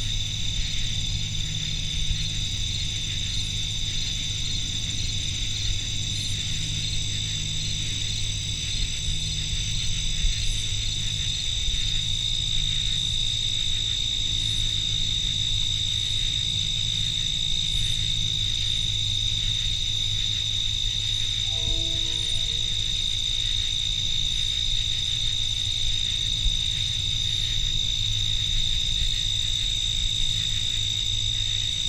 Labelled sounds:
Black-horned tree cricket (Oecanthus nigricornis)
- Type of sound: calling song